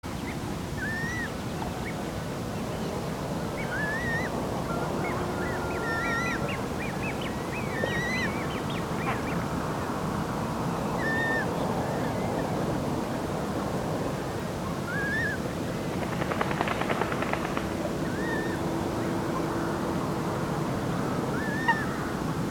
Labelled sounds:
Eurasian Coot (Fulica atra)
- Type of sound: begging call
- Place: Kozlovskiy rayon, Chuvashia, Russian Federation
- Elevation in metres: 50
- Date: 2015-07-19 06:00